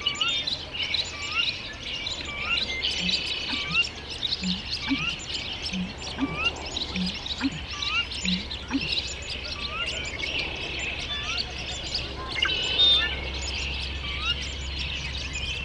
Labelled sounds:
Sora (Porzana carolina)
- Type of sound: call